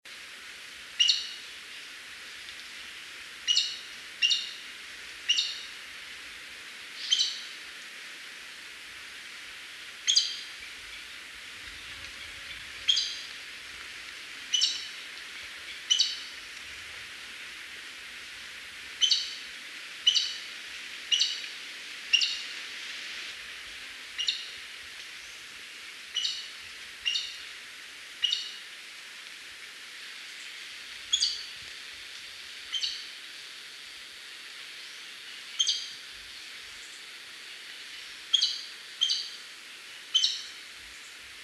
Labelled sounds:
Black-necked Aracari (Pteroglossus aracari)
- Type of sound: call
- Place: Serra do Ouro, Estação Ecológica de Murici, Murici, Alagoas, Brazil
- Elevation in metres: 480
- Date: 2002-10-06 8:00
- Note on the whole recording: DCB 424-3, natural and after play-back